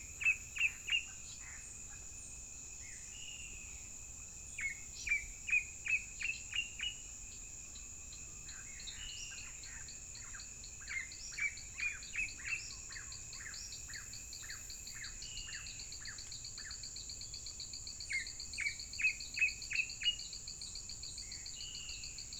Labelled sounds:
Black Antbird (Cercomacroides serva)
- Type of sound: song